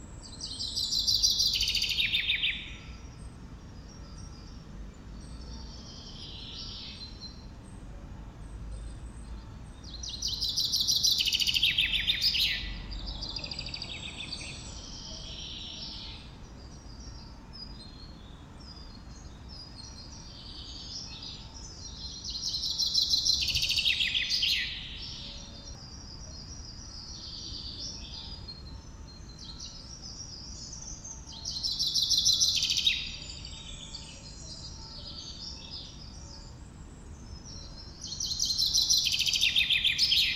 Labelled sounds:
Common Chaffinch (Fringilla coelebs)
- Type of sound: song
- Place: Parque do Bom Jesus (near Braga), Braga, Braga, Portugal
- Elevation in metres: 400
- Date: 2024-03-19 08:45